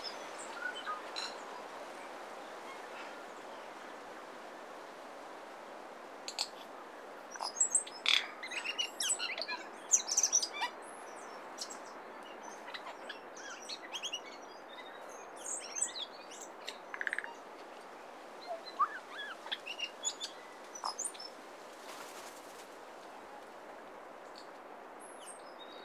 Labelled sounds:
Tui (Prosthemadera novaeseelandiae)
- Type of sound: song